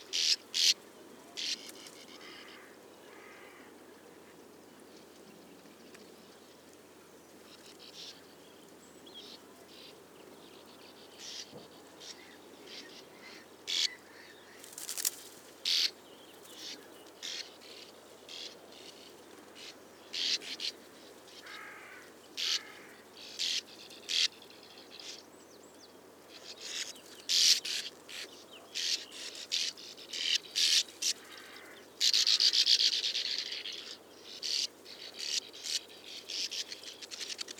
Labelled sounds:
Sand Martin (Riparia riparia)
- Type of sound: call